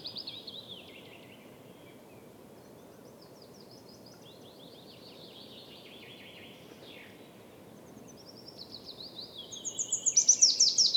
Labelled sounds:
Willow Warbler (Phylloscopus trochilus)
- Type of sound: song